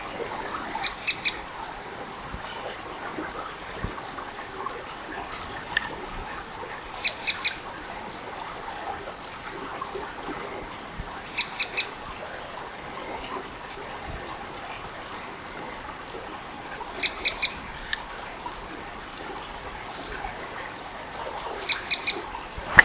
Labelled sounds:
Mouse-colored Tyrannulet (Phaeomyias murina)
- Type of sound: call, song
- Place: Karasabai, Guyana
- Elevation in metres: 100
- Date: 2019-10-10 15:30
- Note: Uncommon 3-note phrases